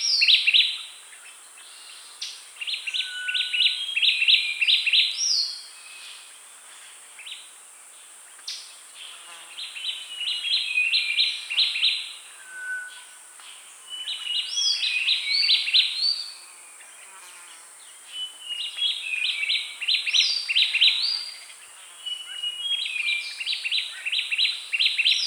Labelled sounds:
Evergreen Forest Warbler (Bradypterus lopezi)
- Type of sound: song